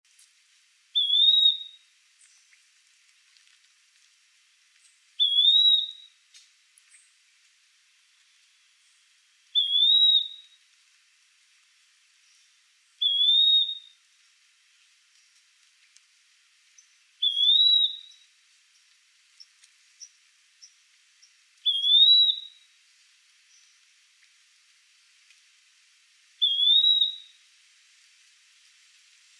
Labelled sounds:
Eastern Wood Pewee (Contopus virens)
- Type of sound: call
- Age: adult
- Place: Sadiri Lodge, Bolivia
- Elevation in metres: 900
- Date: 2023-11-03 10:29
- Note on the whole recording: wintering bird, interval altered at 1:08; 3-4 m up on a fallen branch in a small light gap in a ravine in towering primary forest, calling steadily